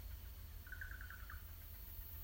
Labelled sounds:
Lance-tailed Manakin (Chiroxiphia lanceolata)
- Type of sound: call
- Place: Finca Malambo, Panama
- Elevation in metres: 130
- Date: 2021-04-07 11:00
- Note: Calling from lek about 3 m away and 1 m high